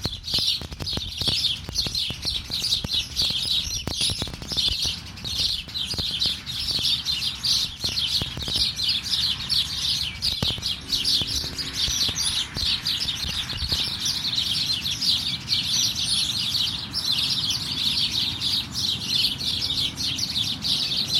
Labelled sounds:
House Sparrow (Passer domesticus)
- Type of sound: call